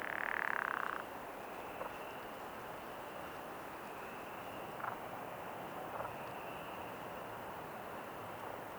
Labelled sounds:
Pickerel Frog (Lithobates palustris)
- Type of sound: advertisement call
- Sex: male
- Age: adult
- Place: GWNF, Bealer's Ferry Pond, Page County, Virginia, United States
- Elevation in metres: 200
- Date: 2024-03-28 12:16